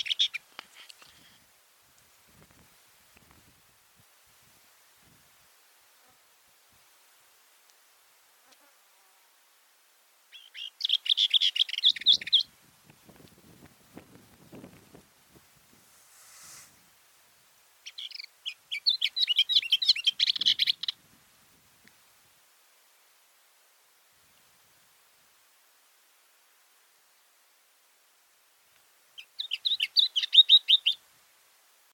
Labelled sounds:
Lesser Whitethroat (Curruca curruca)
- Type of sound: song